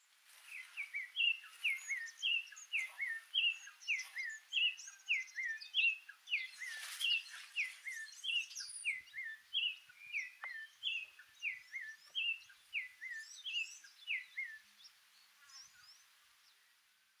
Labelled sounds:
Rufous-tailed Palm Thrush (Cichladusa ruficauda)
- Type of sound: song
- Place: Nsele, Kinshasa, Congo (Democratic Republic)
- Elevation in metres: 280
- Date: 2016-05-28 14:30
- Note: I labelled this as Rufous-tailed Palm Thrush in the field, but can't fully exclude African Thrush, also present in the area - but see XC362163 for a fairly similar recording of the C. ruficauda